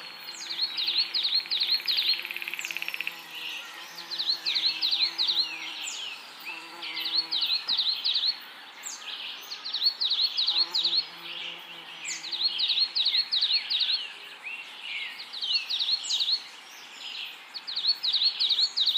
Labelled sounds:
Rufous-crowned Greenlet (Hylophilus poicilotis)
- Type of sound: song